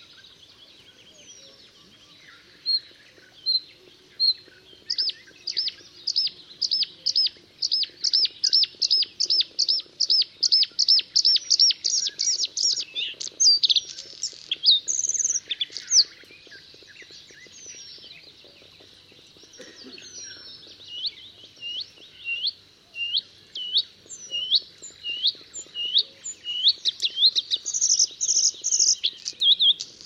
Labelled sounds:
Bluethroat (Luscinia svecica)
- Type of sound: song